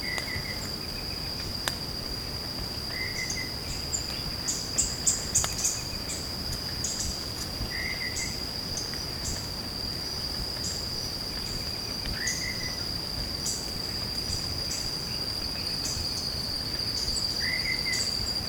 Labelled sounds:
Ochre-breasted Foliage-gleaner (Anabacerthia lichtensteini)